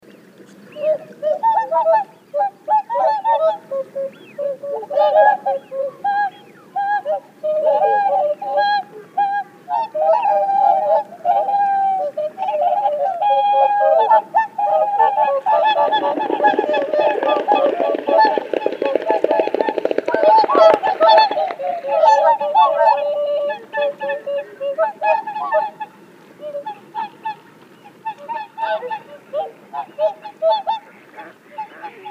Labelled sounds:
Whooper Swan (Cygnus cygnus)
- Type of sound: call, flight call
- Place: Noteć River Valley (near Nowy Dwór), Wielkopolskie Voivodeship, Poland
- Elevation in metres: 50
- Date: 2014-02-22 09:00
- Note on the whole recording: Group of birds (about 30 individuals) swimming. Small group takes off in the middle part of recording